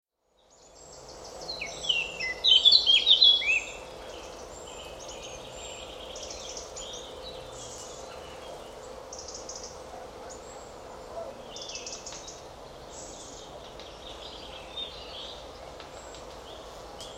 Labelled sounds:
Eurasian Blackcap (Sylvia atricapilla)
- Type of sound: song
- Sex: male
- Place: Lagoa e arredores de Bodeira, San Vicente, O Grove, Galicia, Spain
- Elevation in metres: 0
- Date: 2022-06-13 19:30